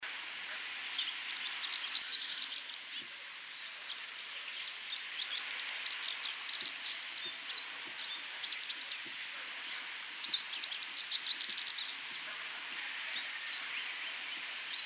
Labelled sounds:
Black-chinned Siskin (Spinus barbatus)
- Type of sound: call, song
- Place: Zoológico de Quilpué, Quilpué, Valparaiso, Chile
- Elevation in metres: 110
- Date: 2022-07-10 16:15
- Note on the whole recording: DCB 845-11